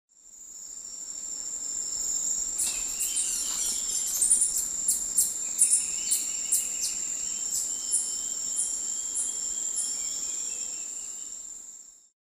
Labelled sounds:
White-tipped Sicklebill (Eutoxeres aquila)
- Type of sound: agitated calls and song in chase flight
- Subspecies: heterurus
- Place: Esmeraldas: Playa de Oro, village and vicinity, Río Santiago, Ecuador
- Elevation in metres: 60
- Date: 1997-06-09